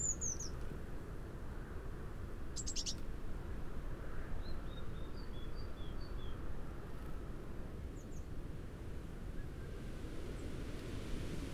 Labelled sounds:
Eurasian Blue Tit (Cyanistes caeruleus)
- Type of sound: call
- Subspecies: obscurus
- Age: adult
- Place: Ryedale District, (near Helperthorpe), North Yorkshire, England, United Kingdom
- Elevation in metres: 80
- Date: 2021-01-22 08:21
- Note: Blue tit call ... dp a4060s in parabolic to MixPre3 ... not edited ... background noise